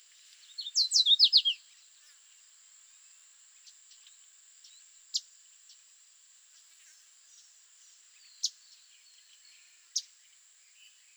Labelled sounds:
Mangrove Warbler (Setophaga petechia)
- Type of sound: call, song
- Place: Puerto Ceiba, Paraíso, Tabasco, Mexico
- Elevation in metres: 0
- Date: 2023-06-18 06:16